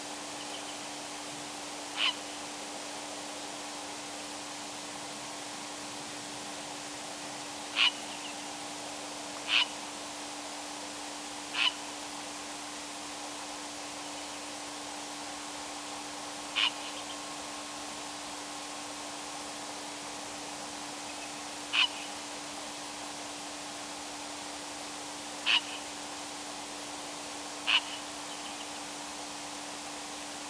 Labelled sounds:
Purple Heron (Ardea purpurea)